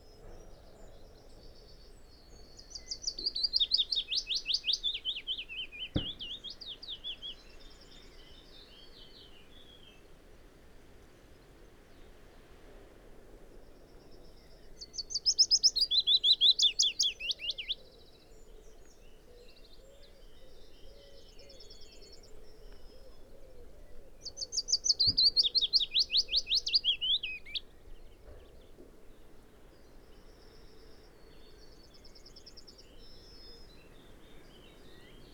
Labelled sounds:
Willow Warbler (Phylloscopus trochilus)
- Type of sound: song
- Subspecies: trochilus
- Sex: male
- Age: adult
- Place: Ryedale District (near West Lutton), North Yorkshire, England, United Kingdom
- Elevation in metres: 100
- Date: 2022-05-21 07:41